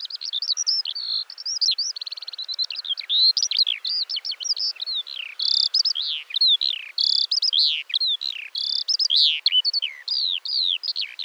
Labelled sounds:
Eurasian Skylark (Alauda arvensis)
- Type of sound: song